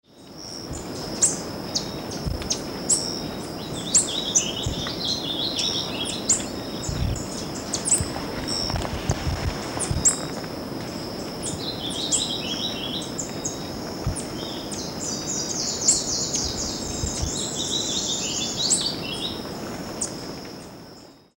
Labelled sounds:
Rufous-crested Tanager (Creurgops verticalis)
- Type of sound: call
- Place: Carchi: Chilma, Ecuador
- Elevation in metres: 2050
- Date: 2002-03-05 12:30